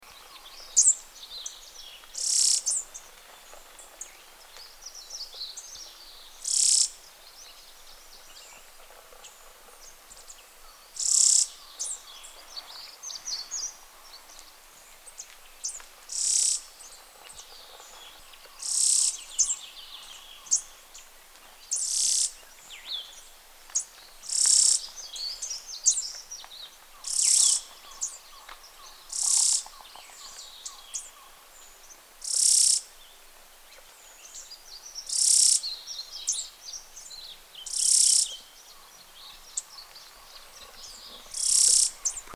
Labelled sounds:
Crescent-chested Warbler (Oreothlypis superciliosa)
- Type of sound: call, song
- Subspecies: palliata
- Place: Cerro San Felipe, Oaxaca, Mexico
- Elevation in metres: 2900
- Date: 2015-03-31 06:37